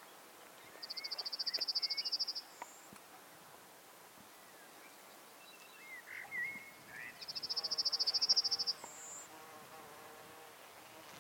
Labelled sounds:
Yellowhammer (Emberiza citrinella)
- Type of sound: song